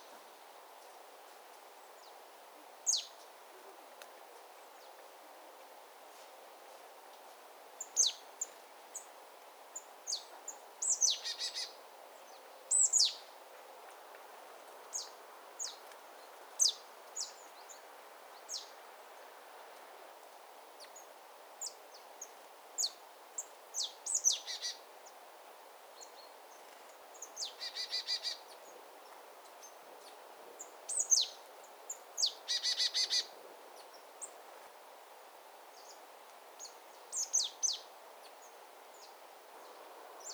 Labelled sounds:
Marsh Tit (Poecile palustris)
- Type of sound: call